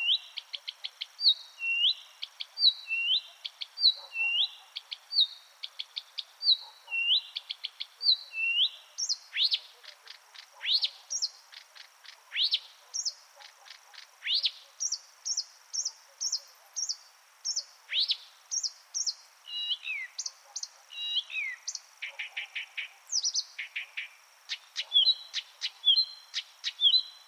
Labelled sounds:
Blyth's Reed Warbler (Acrocephalus dumetorum)
- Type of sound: song